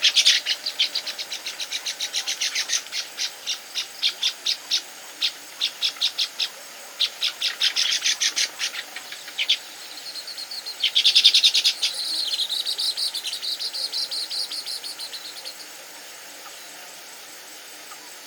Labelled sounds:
Baya Weaver (Ploceus philippinus)
- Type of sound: call